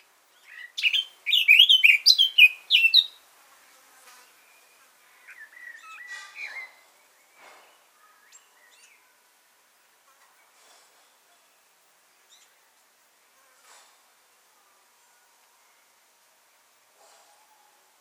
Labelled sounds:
Eurasian Blackcap (Sylvia atricapilla)
- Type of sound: song